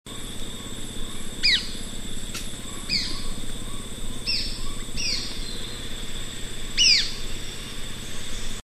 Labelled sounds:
Whiskered Treeswift (Hemiprocne comata)
- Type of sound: call
- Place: Meratus, East Kalimantan, Borneo, Indonesia
- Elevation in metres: 150
- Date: 1998-02-19